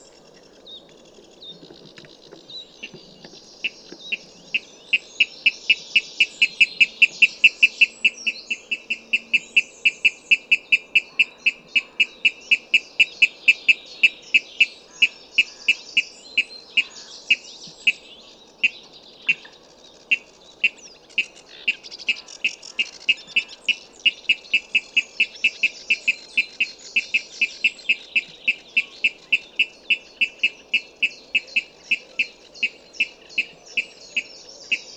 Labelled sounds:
Water Rail (Rallus aquaticus)
- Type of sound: song
- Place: Wicken Fen, Cambridgeshire, England, United Kingdom
- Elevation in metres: 0
- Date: 2016-05-05 06:38
- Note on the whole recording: "tyick-tyick" song. Minimal filter <150hz